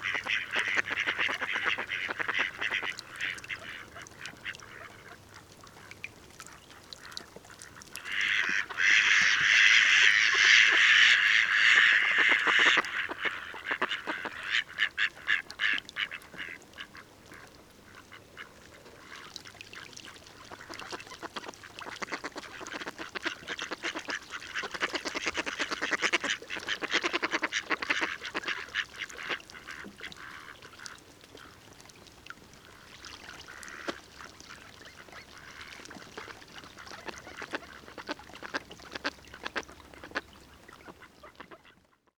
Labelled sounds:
Mallard (Anas platyrhynchos)
- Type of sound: call